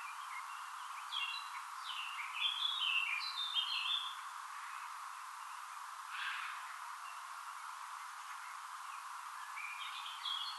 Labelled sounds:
Eurasian Blackcap (Sylvia atricapilla)
- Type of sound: song